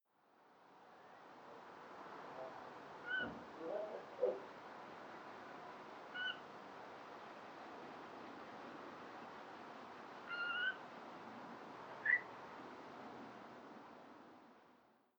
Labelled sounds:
Eurasian Curlew (Numenius arquata)
- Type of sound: call, flight call
- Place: Arnhem, Arnhem, Gelderland, Netherlands
- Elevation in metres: 10
- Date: 2017-10-04 23:18